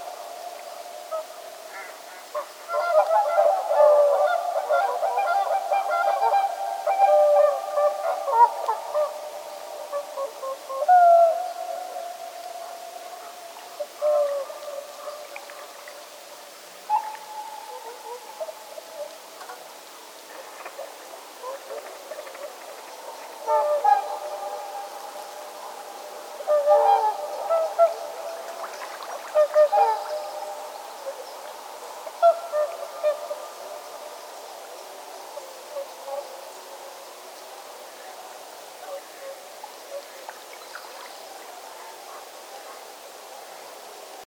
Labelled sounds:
Whooper Swan (Cygnus cygnus)
- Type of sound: call